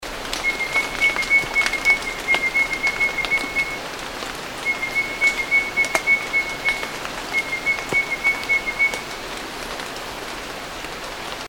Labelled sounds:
Black-capped Robin (Heteromyias armiti)
- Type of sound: song
- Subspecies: rothschildi
- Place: Tari Valley, Southern Highlands Province, Papua New Guinea
- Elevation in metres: 1950
- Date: 2007-06-25 17:17